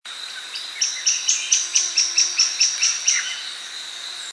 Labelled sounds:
Ochre-breasted Foliage-gleaner (Anabacerthia lichtensteini)
- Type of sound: song
- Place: Macarani, Reserva do Passarinho, state of Bahia, Brazil
- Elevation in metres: 700
- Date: 2010-06-21